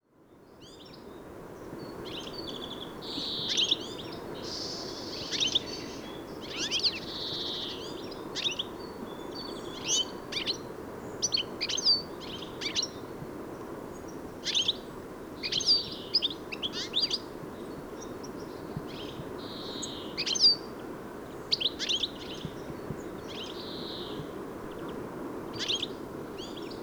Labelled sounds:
European Goldfinch (Carduelis carduelis)
- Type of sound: call
- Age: adult
- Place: Landsort, Nynäshamn Municipality, Stockholms län, Sweden
- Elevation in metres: 10
- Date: 2023-03-19 13:30
- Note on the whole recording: Calls from feeding birds in treetop